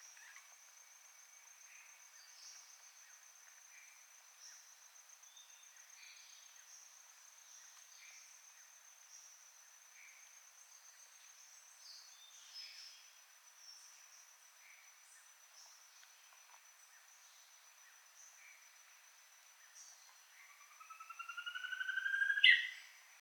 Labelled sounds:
Greyish Mourner (Rhytipterna simplex)